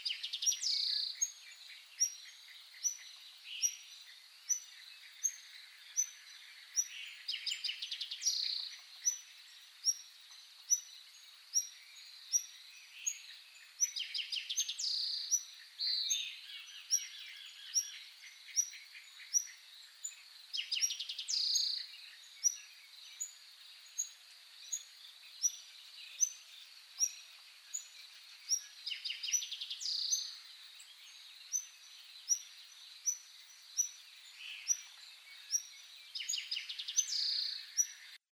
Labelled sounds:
Spotted Towhee (Pipilo maculatus)
- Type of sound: song